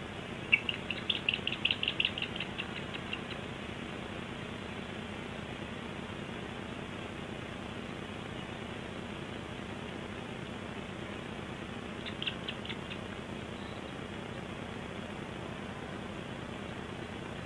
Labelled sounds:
Crested Honey Buzzard (Pernis ptilorhynchus)